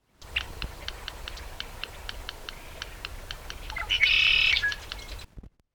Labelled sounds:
Yellow Rail (Coturnicops noveboracensis)
- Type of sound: song
- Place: Monte Vista NWR, Rio Grande Co., Colorado, United States
- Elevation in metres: 2300
- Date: 2022-07-23 5:52